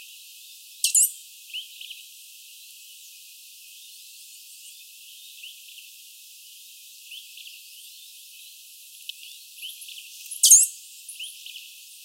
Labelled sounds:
Swallow Tanager (Tersina viridis)
- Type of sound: call
- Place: Moyobamba, San Martín, Peru
- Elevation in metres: 900
- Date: 2018-09-09 06:30
- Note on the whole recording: Bird was preening